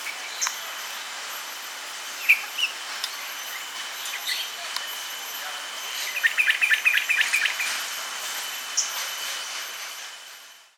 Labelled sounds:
Yellow-vented Bulbul (Pycnonotus goiavier)
- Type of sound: call, song
- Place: Singapore Botanic Gardens, Singapore
- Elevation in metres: 30
- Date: 2014-03-15 11:00